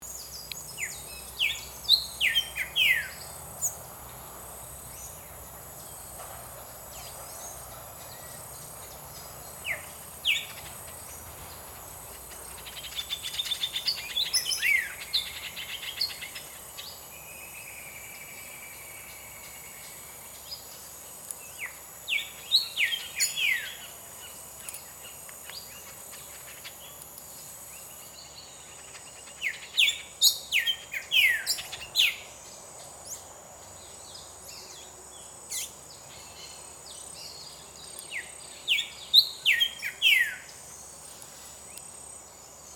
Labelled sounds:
Olivaceous Saltator (Saltator olivascens)
- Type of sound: song
- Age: adult
- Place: Los Colores Ecoparque, Puerto Triunfo, Antioquia, Colombia
- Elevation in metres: 400
- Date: 2022-10-04 06:00
- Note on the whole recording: About 10m away in manicured hotel grounds surrounded by forest